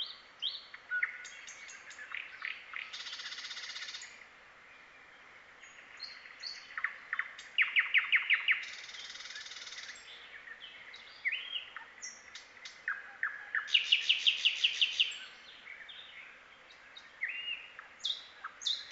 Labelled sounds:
Thrush Nightingale (Luscinia luscinia)
- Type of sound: song